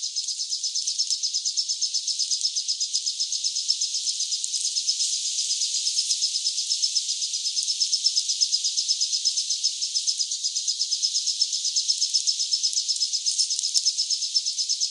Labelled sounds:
Pemba Sunbird (Cinnyris pembae)
- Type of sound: alarm call